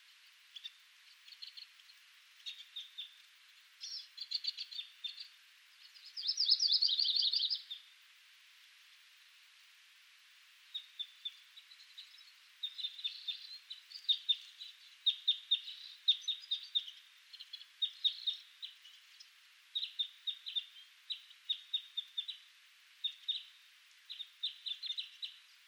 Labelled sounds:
Myrtle Warbler (Setophaga coronata)
- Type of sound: song